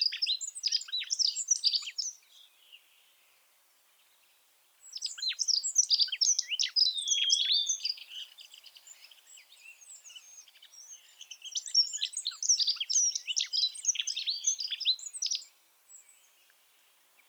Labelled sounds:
Dunnock (Prunella modularis)
- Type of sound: song